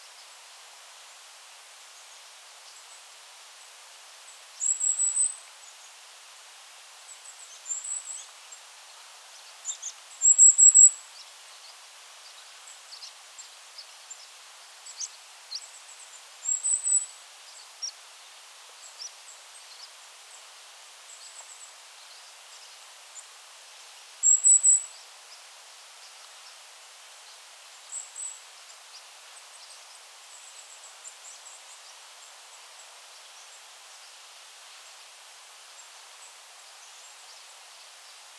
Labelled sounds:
Goldcrest (Regulus regulus)